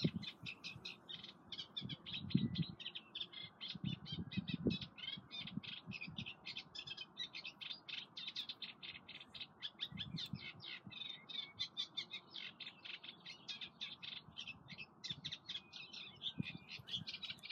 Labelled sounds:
Eurasian Reed Warbler (Acrocephalus scirpaceus)
- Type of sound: song